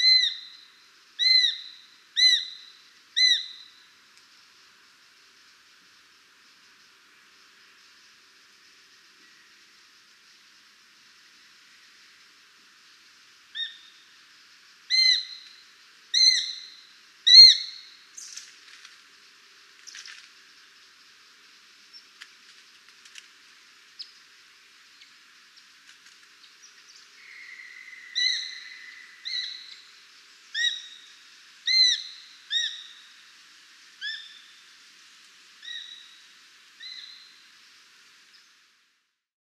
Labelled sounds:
Eurasian Sparrowhawk (Accipiter nisus)
- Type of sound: call